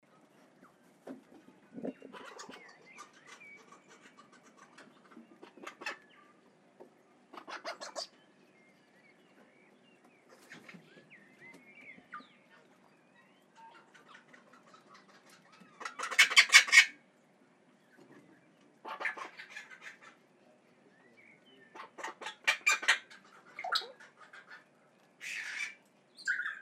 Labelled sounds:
New Zealand Kaka (Nestor meridionalis)
- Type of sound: call
- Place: Oban, Southland District, Southland, New Zealand
- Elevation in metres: 10
- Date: 2014-11-23 20:30
- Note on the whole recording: Natural vocalizations from ridiculously tame but wild birds, two individuals (probably the same individuals as in XC207311), that were perched on bannister of balcony of hotel. Other individuals in the background